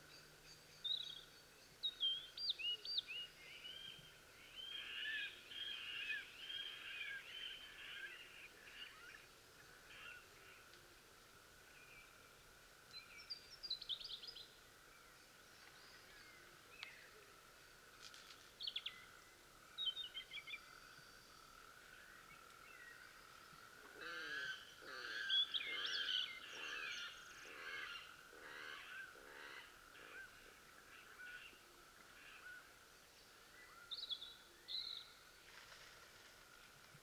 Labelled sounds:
Water Rail (Rallus aquaticus)
- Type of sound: call